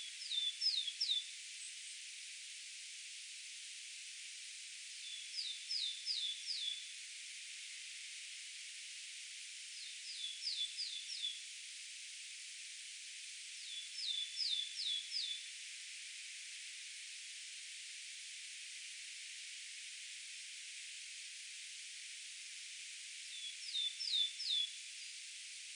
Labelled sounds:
Willow Tit (Poecile montanus)
- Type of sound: song